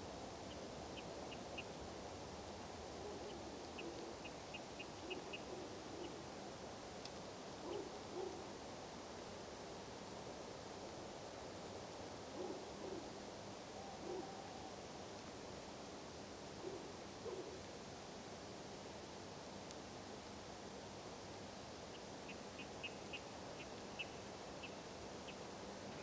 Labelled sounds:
Water Rail (Rallus aquaticus)
- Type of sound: nocturnal flight call